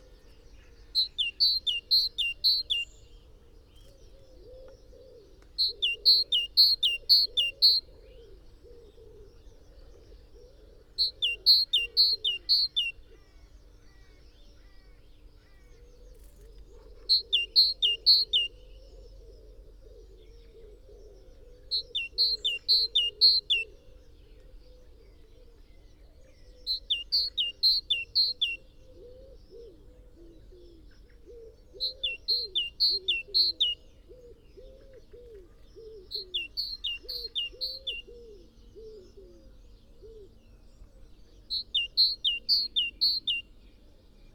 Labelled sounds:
Great Tit (Parus major)
- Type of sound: call